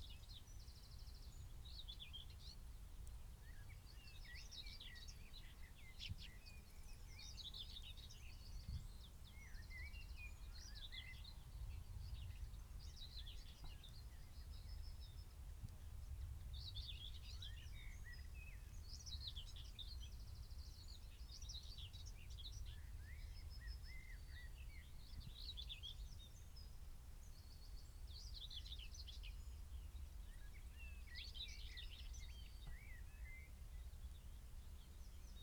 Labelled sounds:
Common Whitethroat (Curruca communis)
- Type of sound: song